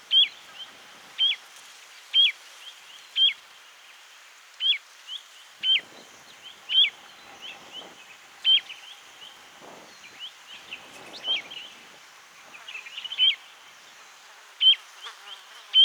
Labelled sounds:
Hill Prinia (Prinia superciliaris)
- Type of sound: song